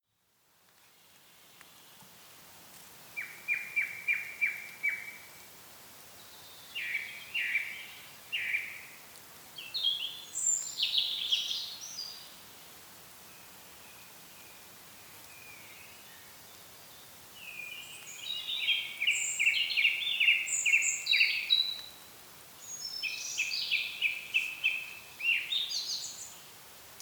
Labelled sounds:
Song Thrush (Turdus philomelos)
- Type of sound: song
- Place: San Giacomo, TE, Italy
- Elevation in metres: 1100
- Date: 2017-05-13 09:00